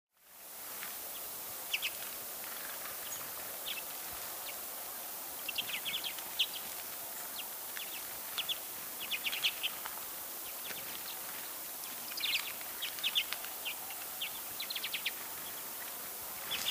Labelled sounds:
Common Redpoll (Acanthis flammea)
- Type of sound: call, flight call
- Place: Isabella Lake area, Superior National Forest, Lake County, Minnesota, United States
- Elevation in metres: 500
- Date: 2014-11-03 06:58